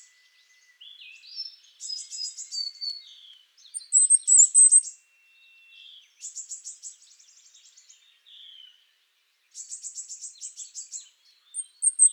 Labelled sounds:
Chestnut-crowned Warbler (Phylloscopus castaniceps)
- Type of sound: song